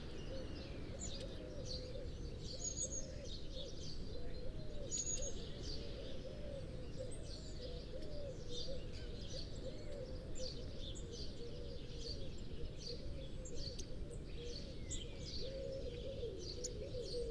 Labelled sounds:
Long-tailed Tit (Aegithalos caudatus)
- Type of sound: call
- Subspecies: rosaceus
- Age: adult
- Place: Ryedale District (near Helperthorpe), North Yorkshire, England, United Kingdom
- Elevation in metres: 80
- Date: 2020-03-15 06:22
- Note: Long-tailed tit call ... parabolic dpa 4060s to MIxPre3 ... not filtered ... background noise